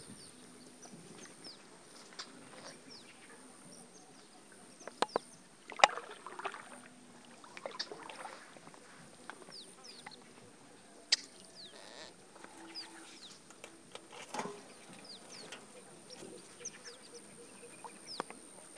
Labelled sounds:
Sakalava Rail (Zapornia olivieri)
- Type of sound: alarm call, call
- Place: Mitsinjo, Mahajanga, Madagascar
- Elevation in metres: 10
- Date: 2013-01-09 05:30